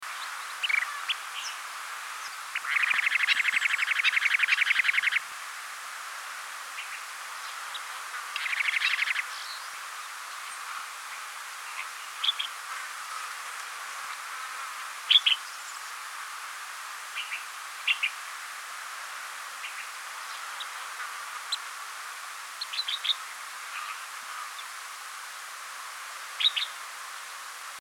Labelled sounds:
White-fronted Plover (Charadrius marginatus)
- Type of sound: call
- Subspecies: arenaceus
- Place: Overberg DC, Overberg District Municipality, Western Cape, South Africa
- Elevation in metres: 10
- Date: 2019-11-18 12:50
- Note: Interaction between two individuals at beginning